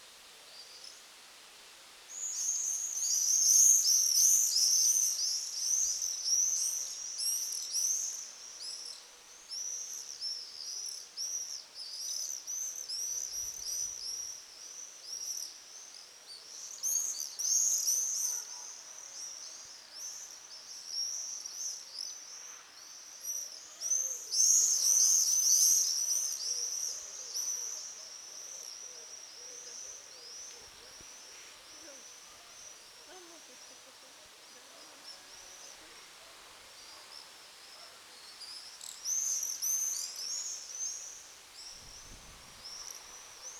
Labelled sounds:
Common Swift (Apus apus)
- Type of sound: flight call
- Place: Gmina Święciechowa (near Święciechowa), leszczyński, Wielkopolskie, Poland
- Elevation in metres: 110
- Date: 2020-07-10 19:18
- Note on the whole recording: Recording modifications: high pass filter 2500 Hz 6dB. ZOOM H1n. Modified using Audacity